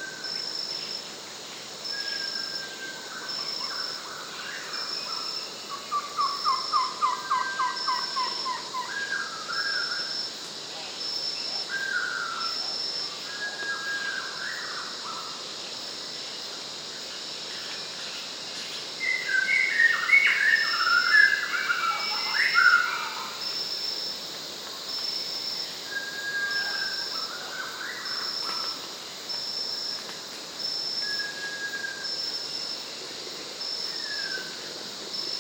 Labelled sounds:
Diard's Trogon (Harpactes diardii)
- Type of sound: song